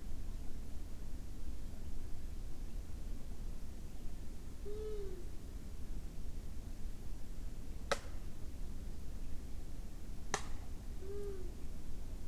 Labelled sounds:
Long-eared Owl (Asio otus)